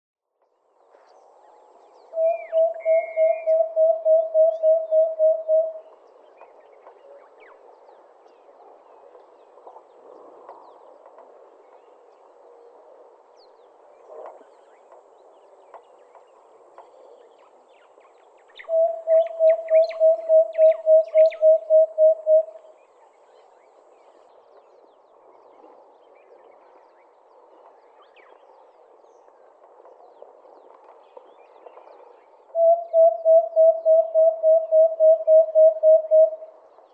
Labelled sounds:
Acacia Pied Barbet (Tricholaema leucomelas)